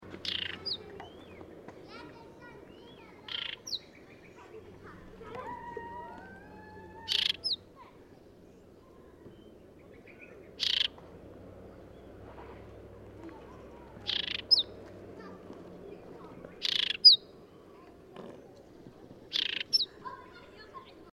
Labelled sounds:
Little Rock Thrush (Monticola rufocinereus)
- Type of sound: call
- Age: adult
- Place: Tanomah Tourist Park, Aseer Province, Saudi Arabia
- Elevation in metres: 2300
- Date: 2022-08-18 12:00